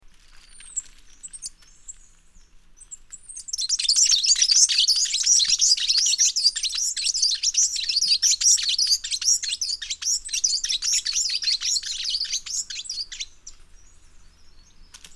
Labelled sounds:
Yellow-thighed Brushfinch (Atlapetes tibialis)
- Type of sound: call
- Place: Parque Nacional Tapanti, La Esperanza entrance, Cartago, Costa Rica
- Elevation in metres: 2700
- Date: 2011-02-09 07:35
- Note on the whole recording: pair excitement calls in response to playback